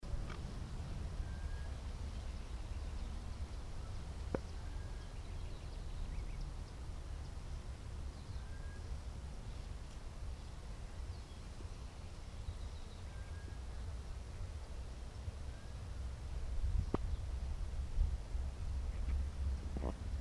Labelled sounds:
Lesser Ground Cuckoo (Morococcyx erythropygus)
- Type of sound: call
- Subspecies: erythropygus
- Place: Carretera hacia Aldea Villa Real, Francisco Morazán, Honduras
- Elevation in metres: 1100
- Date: 2015-11-24 15:30